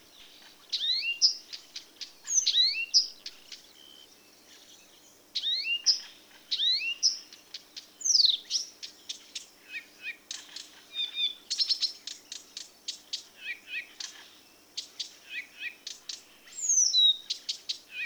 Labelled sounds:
Blyth's Reed Warbler (Acrocephalus dumetorum)